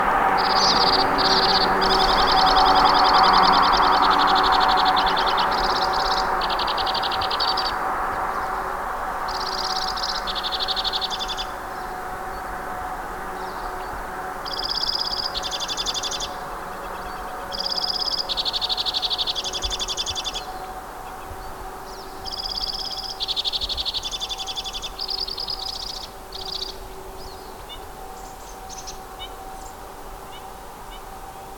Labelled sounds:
Two-barred Crossbill (Loxia leucoptera)
- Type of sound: call, song
- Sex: male
- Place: Highway 20, Stop 4, (near Riske Creek), Cariboo, British Columbia, Canada
- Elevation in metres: 1000
- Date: 2019-03-31 09:50
- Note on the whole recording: Singing and counter singing male white-winged crossbills in an area with extensive Douglas-firs. Recorded along a major east-west highway. Equipment: Sony PCM-M10, Sennheiser ME62, and a Telinga 22 inch parabola hand-held